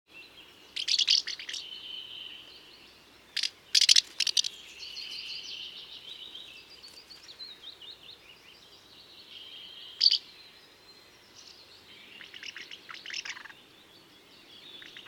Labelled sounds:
Common House Martin (Delichon urbicum)
- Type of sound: call
- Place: Kråks skjutfält, Karlsborg, Västergötland, Sweden
- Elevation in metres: 100
- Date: 2012-06-07 10:05
- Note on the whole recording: Calls from a breeding pair at nest